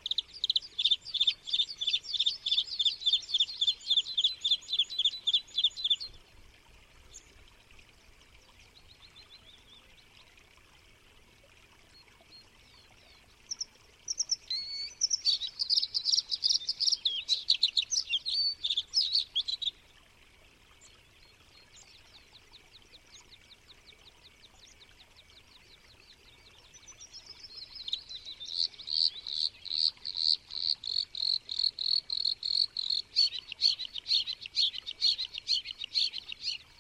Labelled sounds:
Bluethroat (Luscinia svecica)
- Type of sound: song